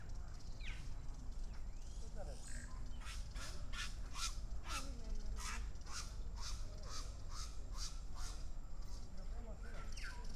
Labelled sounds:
Red-rumped Cacique (Cacicus haemorrhous)
- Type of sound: call, song
- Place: Iguazú, Misiones, Argentina
- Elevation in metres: 220
- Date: 2017-12-16 16:00